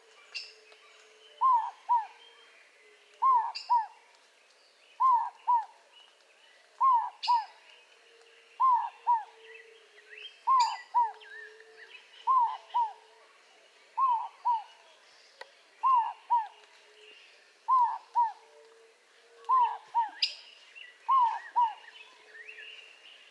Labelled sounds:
Inca Dove (Columbina inca)
- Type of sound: song